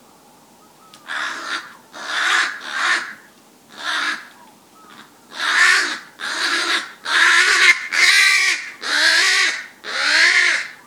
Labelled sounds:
Carrion Crow (Corvus corone)
- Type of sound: call
- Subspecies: corone
- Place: Knott End-on-Sea, Fylde, Lancashire, England, United Kingdom
- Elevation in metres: 0
- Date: 2020-04-23 03:26